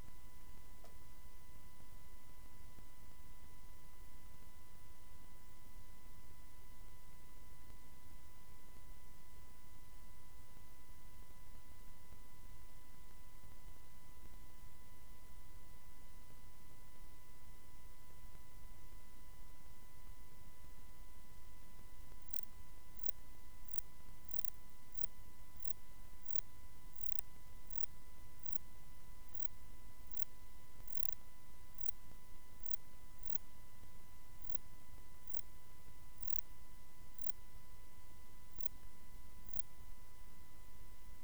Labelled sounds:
Metrioptera saussuriana
- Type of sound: calling song
- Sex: male
- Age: adult
- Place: Lozere, Mont Aigoual, 2013-08-29 loc.3, France
- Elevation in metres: 1531
- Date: 2013-08-31 00:00
- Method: studio recording
- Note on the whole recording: DNA C11, male 1